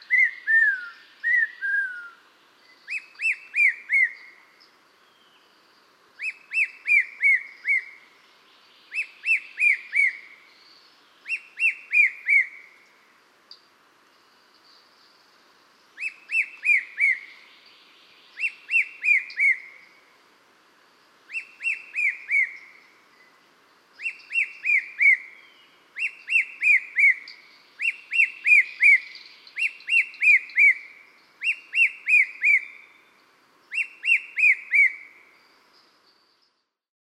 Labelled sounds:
Barred Long-tailed Cuckoo (Cercococcyx montanus)
- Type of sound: song